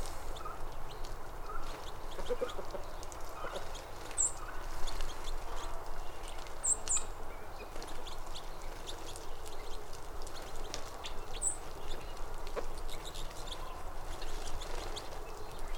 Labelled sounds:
Red Crossbill (Loxia curvirostra)